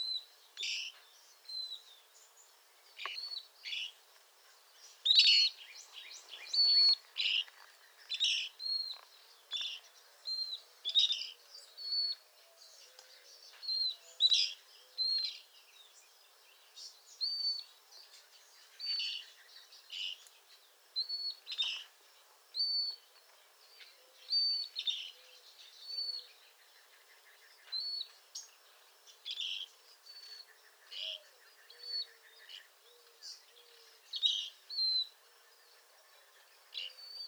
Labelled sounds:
Northern Beardless Tyrannulet (Camptostoma imberbe)